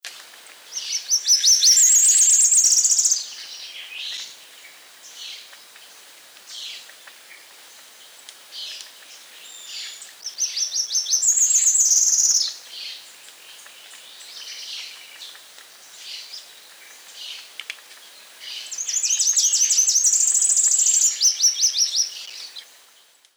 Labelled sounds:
Tropical Parula (Setophaga pitiayumi)
- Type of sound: song
- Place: Ubatuba, SP. Corcovado, Brazil
- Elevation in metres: 40
- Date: 1995-07-02 08:45